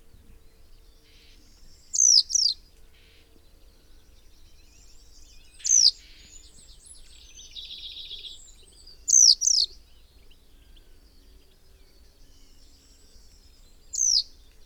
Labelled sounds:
Western Yellow Wagtail (Motacilla flava)
- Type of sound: call